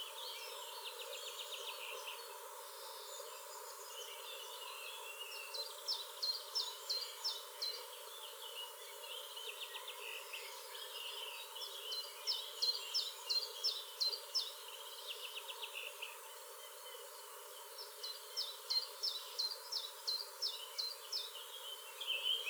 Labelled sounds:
Common Chiffchaff (Phylloscopus collybita)
- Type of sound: song